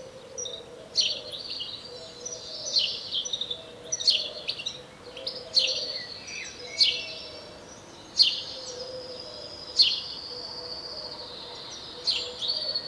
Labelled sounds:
House Sparrow (Passer domesticus)
- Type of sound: call